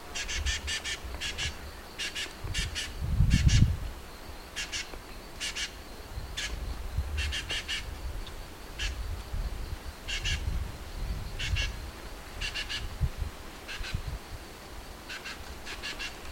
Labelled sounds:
Oak Titmouse (Baeolophus inornatus)
- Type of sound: call